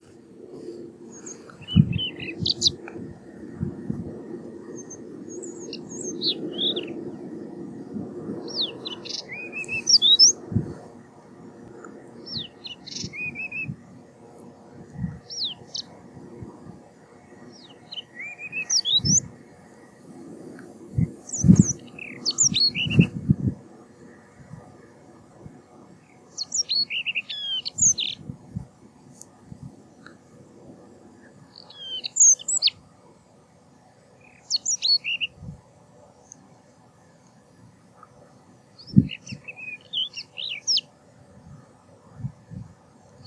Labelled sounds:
Sabota Lark (Calendulauda sabota)
- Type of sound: song
- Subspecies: bradfieldi
- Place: Groblershoop, Benede Oranje, Northern Cape, South Africa
- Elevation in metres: 950
- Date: 2014-09-20 08:15